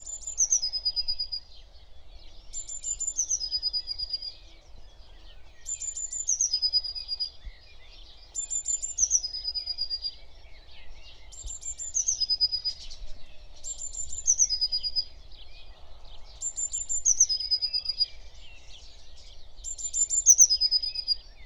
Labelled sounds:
Eurasian Blue Tit (Cyanistes caeruleus)
- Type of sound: song
- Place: Messinia (near Peroulia), Peloponnese, Peloponnisos Dytiki Ellada ke Ionio, Greece
- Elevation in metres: 40
- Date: 2019-04-01 07:00